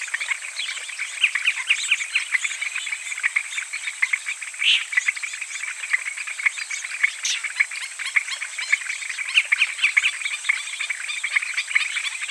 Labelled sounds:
Yellow-breasted Chat (Icteria virens)
- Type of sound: song